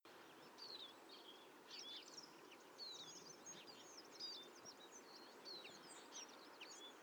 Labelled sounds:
Eurasian Siskin (Spinus spinus)
- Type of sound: flight call
- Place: La Hague, Manche, Normandie, France
- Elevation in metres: 80
- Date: 2020-10-19 09:00